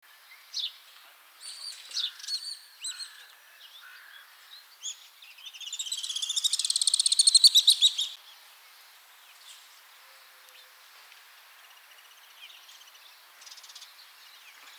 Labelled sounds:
Alpine Swift (Tachymarptis melba)
- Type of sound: flight call
- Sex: female, male
- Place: Polizeipräsidium i. Betzenhausen, Freiburg im Breisgau, Baden-Württemberg, Germany
- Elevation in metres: 260
- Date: 2020-05-25 8:47
- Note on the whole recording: Recorded outside from the fence in front of a yard to deliver material. A car just is delivered, while the Alpine Swifts are hunting around, in and out, with sharp single calls or softer warblings. I saw more than 25 Swifts (big breeding colonie). Intervals not shorted, so inbetween the House Sparrows are to hear loudly